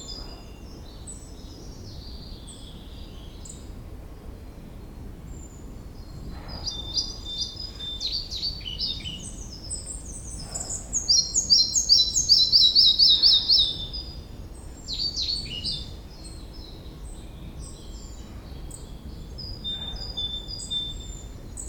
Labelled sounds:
Red-breasted Flycatcher (Ficedula parva)